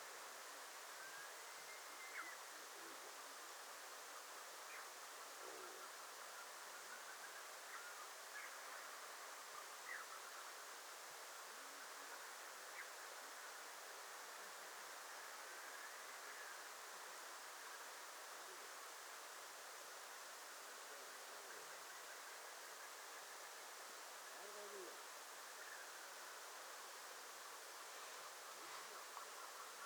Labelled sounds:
Altai Snowcock (Tetraogallus altaicus)
- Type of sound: song
- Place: Chandmani, Khovd, Mongolia
- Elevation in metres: 3000
- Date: 2022-08-27 10:00